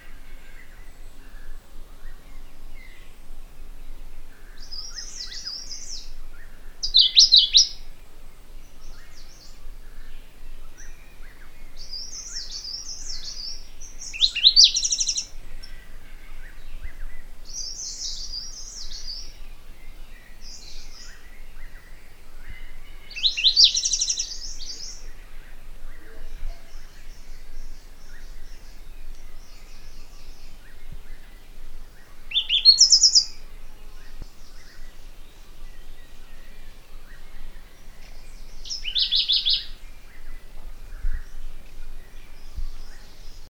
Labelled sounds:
Martens's Warbler (Phylloscopus omeiensis)
- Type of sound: song